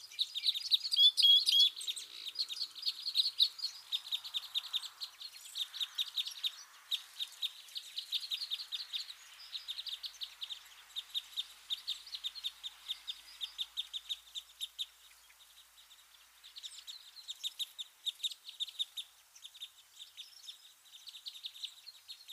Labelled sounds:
Red Crossbill (Loxia curvirostra)